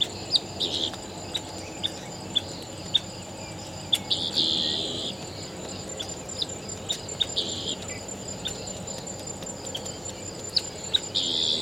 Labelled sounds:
Cut-throat Finch (Amadina fasciata)
- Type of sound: call